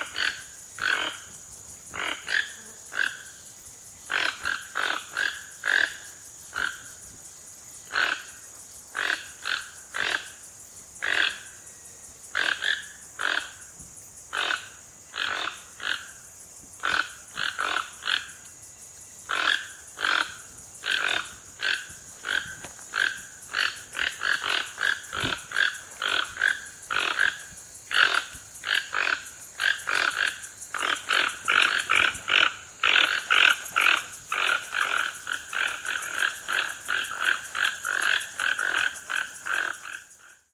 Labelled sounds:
Toco Toucan (Ramphastos toco)
- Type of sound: call